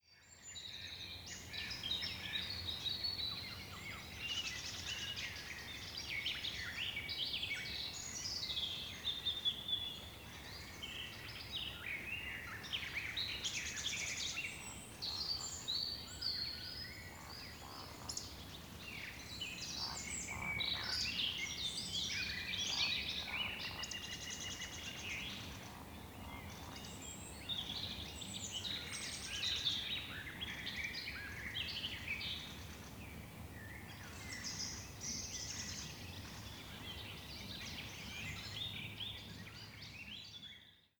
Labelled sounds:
Eurasian Woodcock (Scolopax rusticola)
- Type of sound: song
- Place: Naturpark Stromberg-Heuchelberg, Baden-Württemberg, Germany
- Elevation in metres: 300
- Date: 2021-05-23 21:29
- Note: Roding area of Eurasian Woodcock Scolopax rusticola in mixed forest. Recording starts with distant approach of singing / calling Woodcock(s). Extract of XC652728. Equipment: Sony PCM-D100